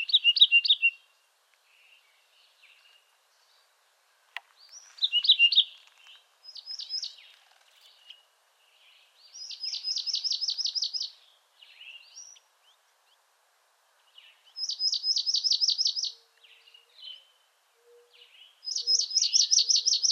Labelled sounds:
Dark-eyed Junco (Junco hyemalis)
- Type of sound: song